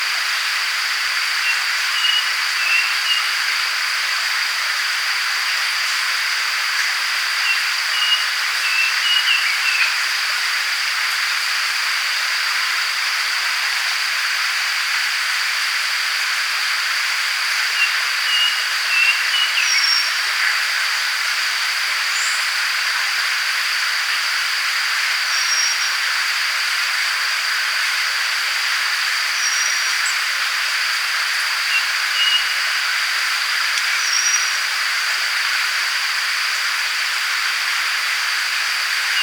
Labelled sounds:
Pale Blue Flycatcher (Cyornis unicolor)
- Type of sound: song
- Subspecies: diaoluoensis
- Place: Jianfengling, Hainan, China
- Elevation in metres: 1000
- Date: 2018-12-07 11:30
- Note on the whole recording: sweet whistled song near a mountain stream; full strophe given at 0:07, before and after shorter versions of it, between 2 and 3 kHz. From 0:19 calls of White-crowned Forktail in the background